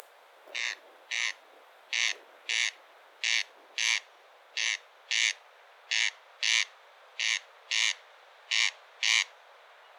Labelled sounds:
Corn Crake (Crex crex)
- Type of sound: song
- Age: adult
- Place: Kalmar, Kalmar, Kalmar län, Sweden
- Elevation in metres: 8
- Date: 2022-06-18 21:50
- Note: High-pass filter (500Hz) + Noise reduction applied